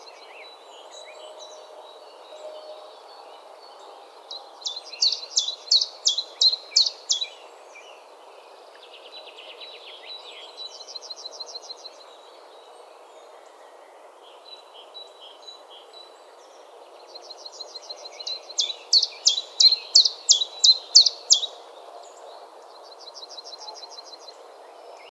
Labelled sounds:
Common Chiffchaff (Phylloscopus collybita)
- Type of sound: song